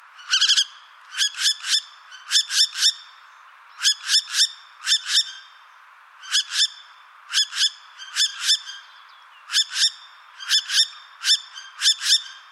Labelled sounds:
Northern Hawk-Owl (Surnia ulula)
- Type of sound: alarm call
- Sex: female, male
- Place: Målselv, Troms, Norway
- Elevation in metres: 750
- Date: 2008-03-19 00:00